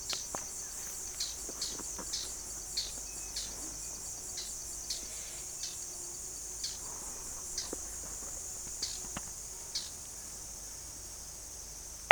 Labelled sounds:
Sunda Bush Warbler (Horornis vulcanius)
- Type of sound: alarm call, call
- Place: Crocker Range NP, Sabah, Borneo, Malaysia
- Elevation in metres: 2000
- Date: 2017-04-10 16:30